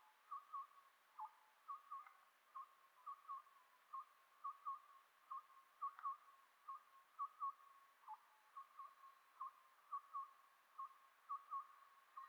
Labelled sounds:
Oriental Scops Owl (Otus sunia)
- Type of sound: song